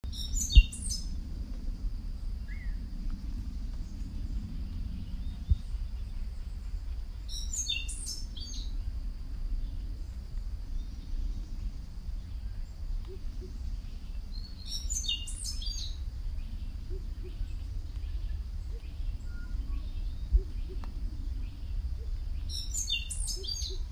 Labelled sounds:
Orange-billed Nightingale-Thrush (Catharus aurantiirostris)
- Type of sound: song
- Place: University of Georgia, Costa Rica
- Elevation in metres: 1100
- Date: 2017-09-07 06:00